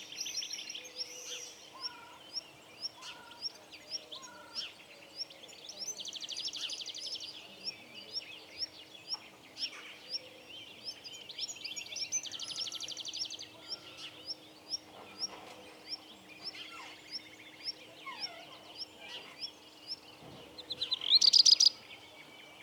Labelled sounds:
Black Redstart (Phoenicurus ochruros)
- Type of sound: song